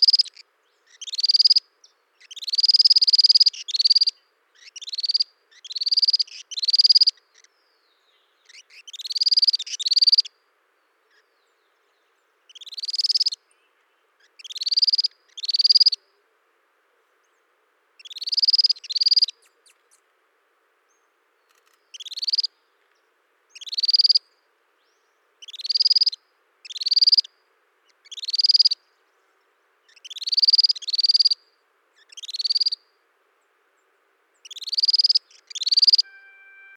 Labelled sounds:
Eye-ringed Thistletail (Asthenes palpebralis)
- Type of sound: song